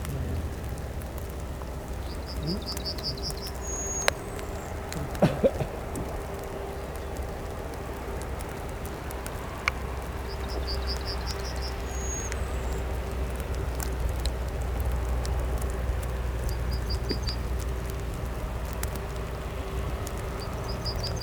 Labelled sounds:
Yellowhammer (Emberiza citrinella)
- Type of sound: song